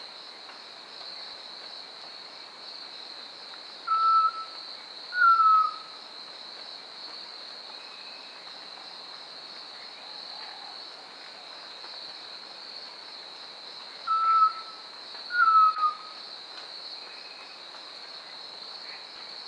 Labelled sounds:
Mindanao Scops Owl (Otus mirus)
- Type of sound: song